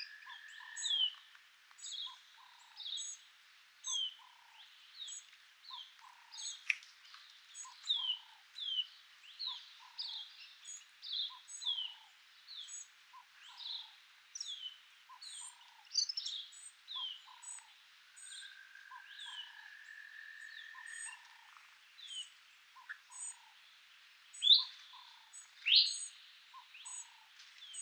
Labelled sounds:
Cape White-eye (Zosterops virens)